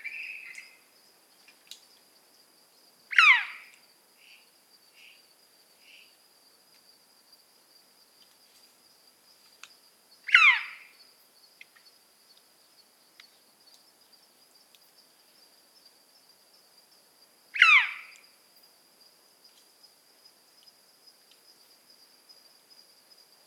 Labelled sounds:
Australian Owlet-nightjar (Aegotheles cristatus)
- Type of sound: call